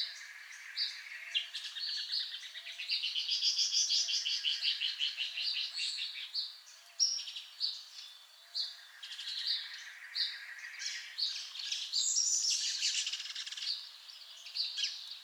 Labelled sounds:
Canyon Wren (Catherpes mexicanus)
- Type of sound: song